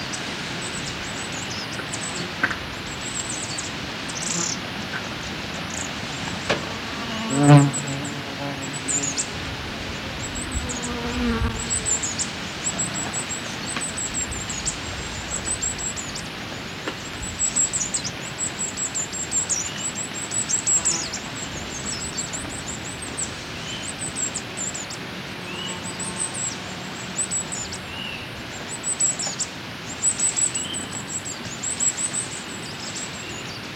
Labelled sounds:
Agile Tit-Tyrant (Uromyias agilis)